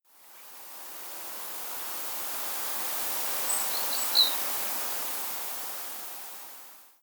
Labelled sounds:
Great Tit (Parus major)
- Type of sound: call, nocturnal flight call
- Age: adult
- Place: Ida Gerhard, Netherlands
- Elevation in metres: 10
- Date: 2020-10-01 01:59